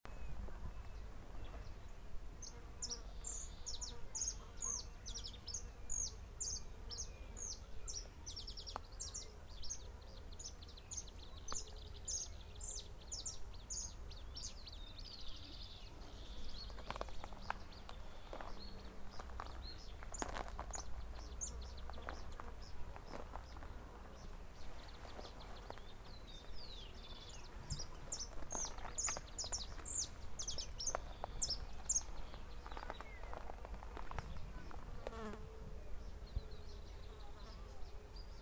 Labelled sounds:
Saffron Finch (Sicalis flaveola)
- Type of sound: song
- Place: Reserva Pedro Luro, Toay, La Pampa, Argentina
- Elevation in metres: 70
- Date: 2011-11-13